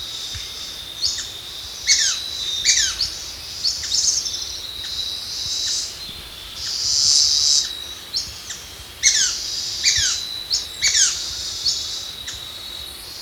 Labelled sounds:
Rufous-browed Tyrannulet (Phylloscartes superciliaris)
- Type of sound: dawn song